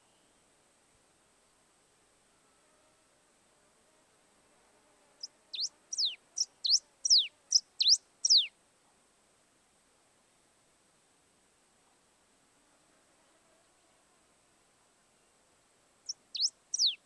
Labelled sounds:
Black-and-rufous Warbling Finch (Poospiza nigrorufa)
- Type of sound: song